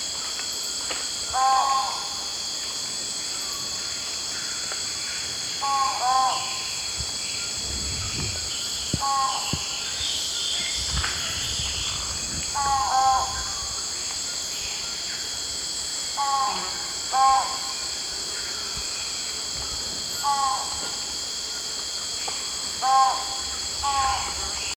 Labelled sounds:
Broad-billed Motmot (Electron platyrhynchum)
- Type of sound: song